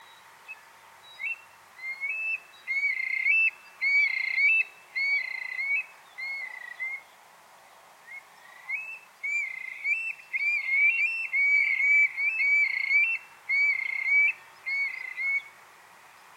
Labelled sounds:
Eurasian Stone-curlew (Burhinus oedicnemus)
- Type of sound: call, song
- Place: Dunes de Pinet, Santa Pola, Alicante, Comunidad Valenciana, Spain
- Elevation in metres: 0
- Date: 2018-10-02 07:30